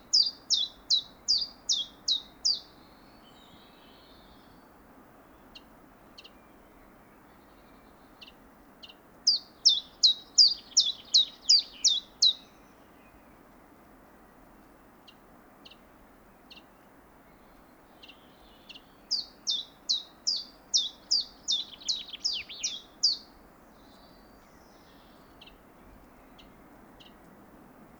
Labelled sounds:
Common Chiffchaff (Phylloscopus collybita)
- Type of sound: song